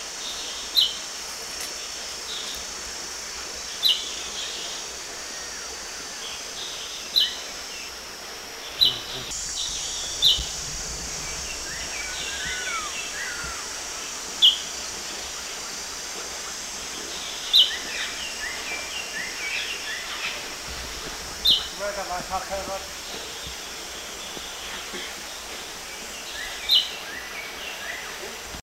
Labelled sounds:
Malagasy Green Sunbird (Cinnyris notatus)
- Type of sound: call